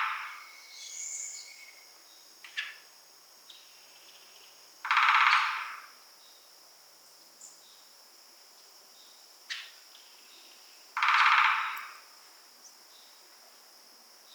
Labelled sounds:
Red-bellied Woodpecker (Melanerpes carolinus)